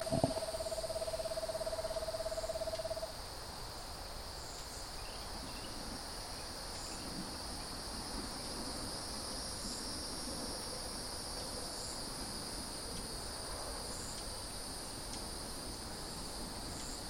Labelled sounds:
Eastern Screech Owl (Megascops asio)
- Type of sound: call
- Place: Oak Hammock Trail, Merritt Island NWR, Brevard County, Florida, United States
- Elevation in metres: 0
- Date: 2012-09-20 19:16
- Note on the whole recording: Equipment: Olympus LS-10 with a Sennheiser MKE-400 short shotgun microphone. Modifications to the file: cropped